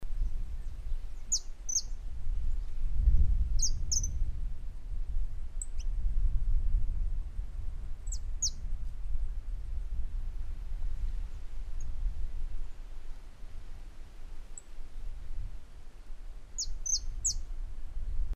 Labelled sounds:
Saffron Finch (Sicalis flaveola)
- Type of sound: song
- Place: Barba Azul Nature Reserve, Bolivia
- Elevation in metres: 200
- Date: 2011-03-26